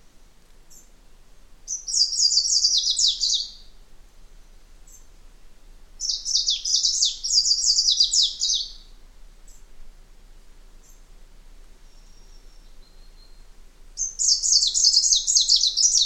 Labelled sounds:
Greenish Warbler (Phylloscopus trochiloides)
- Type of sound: song